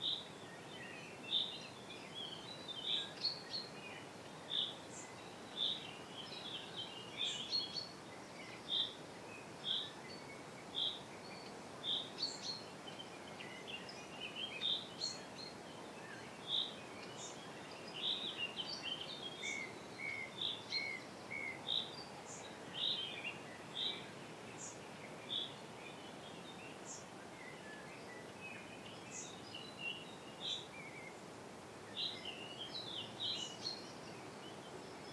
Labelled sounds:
Common Chaffinch (Fringilla coelebs)
- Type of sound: call